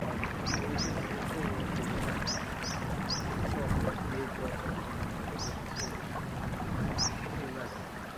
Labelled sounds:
Chinese Beautiful Rosefinch (Carpodacus davidianus)
- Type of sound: call, nocturnal flight call
- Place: Bayandalai, Ömnögovi, Mongolia
- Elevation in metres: 2100
- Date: 2017-05-22 09:00